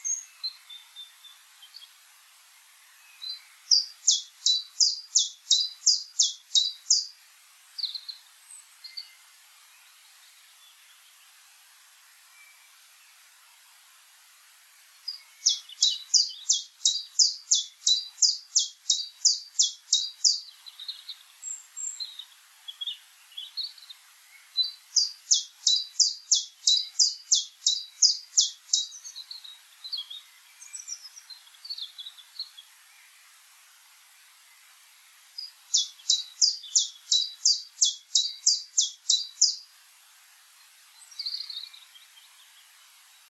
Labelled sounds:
Common Chiffchaff (Phylloscopus collybita)